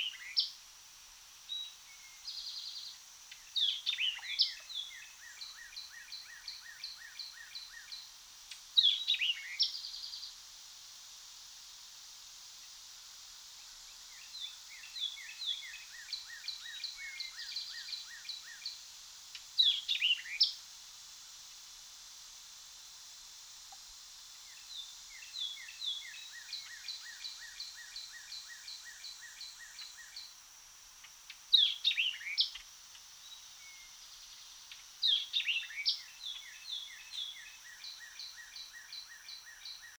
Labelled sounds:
White-eyed Vireo (Vireo griseus)
- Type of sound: song